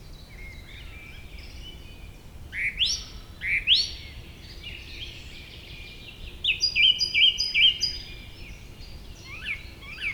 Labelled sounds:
Song Thrush (Turdus philomelos)
- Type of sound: song